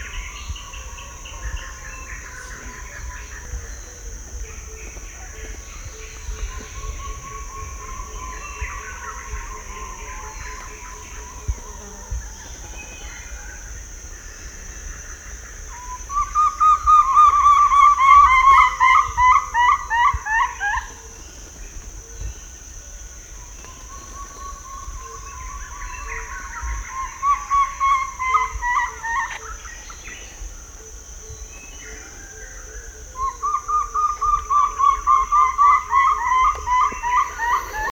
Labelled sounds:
Red-billed Dwarf Hornbill (Lophoceros camurus)
- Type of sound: song